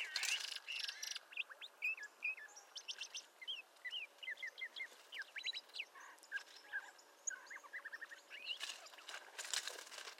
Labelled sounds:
Curve-billed Thrasher (Toxostoma curvirostre)